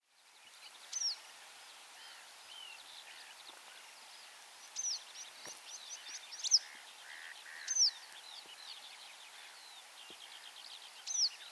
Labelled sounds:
Western Yellow Wagtail (Motacilla flava)
- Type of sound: alarm call, flight call
- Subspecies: flava
- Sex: female, male
- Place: Haeska, Haapsalu City, Lääne maakond, Estonia
- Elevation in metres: 0
- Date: 2021-06-03 08:00
- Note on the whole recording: Pair of ssp flava, male ssp visually confirmed. HPF, intervals shortened